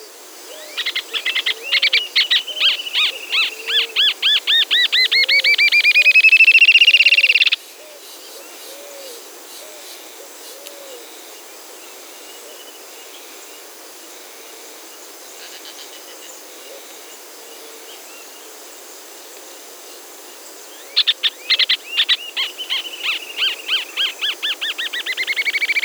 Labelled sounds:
Rufous-tailed Jacamar (Galbula ruficauda)
- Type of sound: song
- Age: adult
- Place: Inajá, State of Paraná, Brazil
- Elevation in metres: 280
- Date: 2022-12-16 17:30
- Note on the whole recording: Apesar da proximidade, não utilizei playback, havia outros exemplares da espécie ao redor interagindo